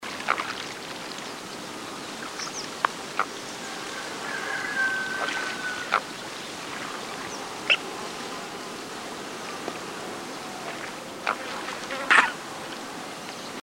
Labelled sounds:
Andean Coot (Fulica ardesiaca)
- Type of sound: call
- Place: Imbabura: Lago San Pablo, Ecuador
- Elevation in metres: 2687
- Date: 2015-10-11 10:50